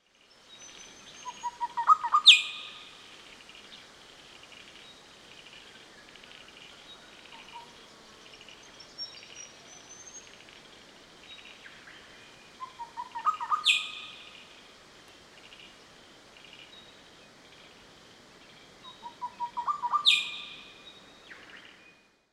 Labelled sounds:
Grey Shrikethrush (Colluricincla harmonica)
- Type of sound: song
- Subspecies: strigata
- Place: Bay of Fires Conservation Area, Tasmania, Australia
- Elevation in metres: 50
- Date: 2014-11-18 07:00